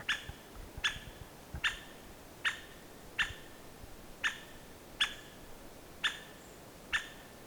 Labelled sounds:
White-backed Woodpecker (Dendrocopos leucotos)
- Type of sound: alarm call, flight call
- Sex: female
- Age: adult
- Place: Gmina Komańcza (near Duszatyn), Powiat sanocki, Podkarpackie, Poland
- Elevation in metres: 750
- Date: 2020-03-25 09:30